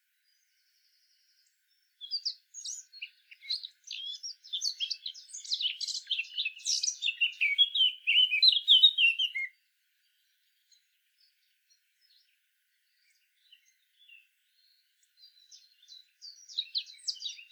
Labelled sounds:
Eurasian Blackcap (Sylvia atricapilla)
- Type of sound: song